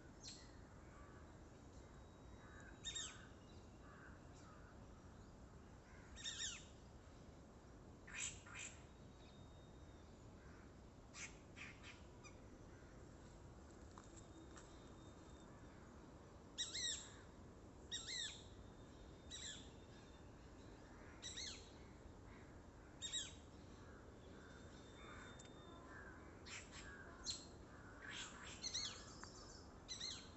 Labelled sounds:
Greater Racket-tailed Drongo (Dicrurus paradiseus)